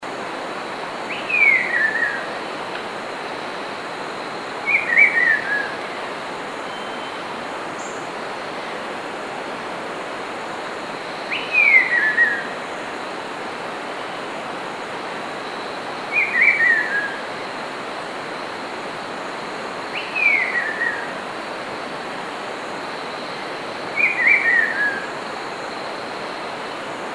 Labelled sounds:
Slate-colored Grosbeak (Saltator grossus)
- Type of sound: song
- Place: Sucumbíos: Chandiquia, Sinangué, Lumbaqui, Gonzalo Pizarro, Ecuador
- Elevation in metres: 925
- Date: 1993-09-16